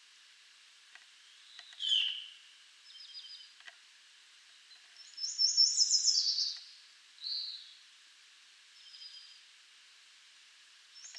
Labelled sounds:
American Yellow Warbler (Setophaga aestiva)
- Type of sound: song